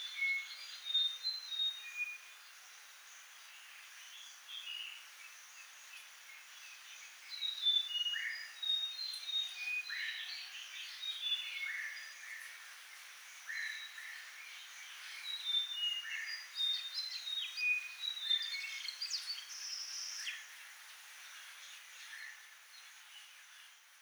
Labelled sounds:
Brown-throated Wattle-eye (Platysteira cyanea)
- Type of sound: song